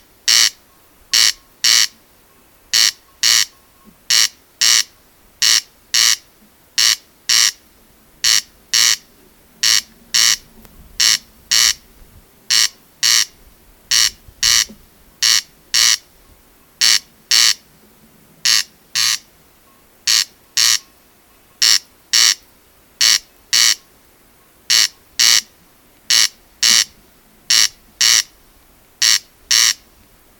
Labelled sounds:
Corn Crake (Crex crex)
- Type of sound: song